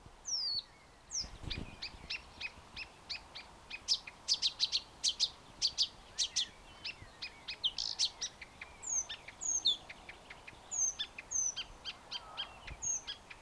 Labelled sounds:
Marsh Warbler (Acrocephalus palustris)
- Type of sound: song
- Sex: male
- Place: Gmina Mońki (near Potoczyzna), Mońki County, Podlaskie Voivodeship, Poland
- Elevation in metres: 160
- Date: 2022-05-23 07:30